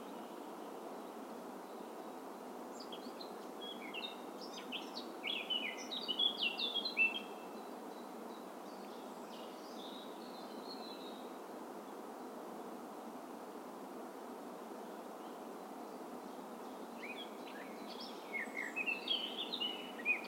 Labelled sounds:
Eurasian Blackcap (Sylvia atricapilla)
- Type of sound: song